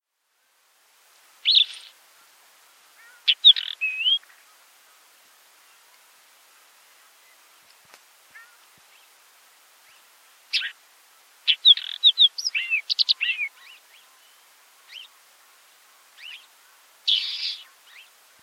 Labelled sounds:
Capped Wheatear (Oenanthe pileata)
- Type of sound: song
- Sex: male
- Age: adult
- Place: Karoo Gariep Nature Reserve, Hanover, Northern Cape, South Africa
- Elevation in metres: 1300
- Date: 2020-10-16 06:34
- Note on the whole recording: Singing from a small bush in between aerial displays. Includes a brief mimicry of Spur-winged Goose